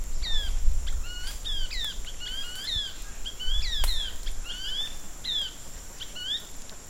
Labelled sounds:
White-lored Spinetail (Synallaxis albilora)
- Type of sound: song
- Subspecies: albilora
- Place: Pantanal Wildlife Center, MT, Brazil
- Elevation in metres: 110
- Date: 2017-07-21 11:00